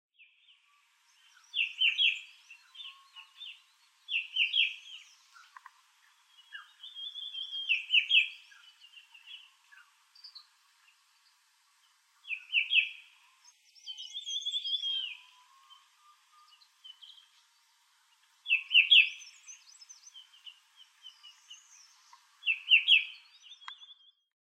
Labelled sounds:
Himalayan Shrike-babbler (Pteruthius ripleyi)
- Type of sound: call
- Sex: male
- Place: Hanifl Centre, Landour (Mussoorie), Uttarakhand, India
- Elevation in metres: 2100
- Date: 2017-05-20 07:00
- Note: Two individuals (a male and a female) seen, flitting through canopy of a Banj Oak (Quercus leucotrichophora) while foraging, ~12-15m from ground level. Male seen to be calling. Rufous Sibia (Heterophasia capistrata) and Grey-hooded Warbler (Phylloscopus xanthoschistos) calling in the background